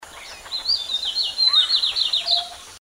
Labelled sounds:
Black-capped Woodland Warbler (Phylloscopus herberti)
- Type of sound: song
- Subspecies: camerunensis
- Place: Kilum Ijim Protected Area, Lake Oku, Cameroon
- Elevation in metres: 2300
- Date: 2012-04-04